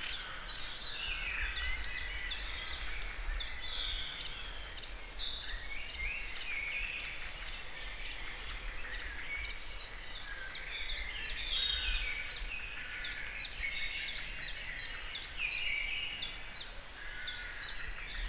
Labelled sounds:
Eurasian Treecreeper (Certhia familiaris)